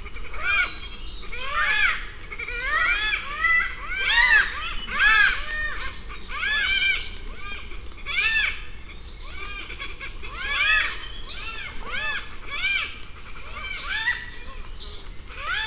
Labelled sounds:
Malabar Grey Hornbill (Ocyceros griseus)
- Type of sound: call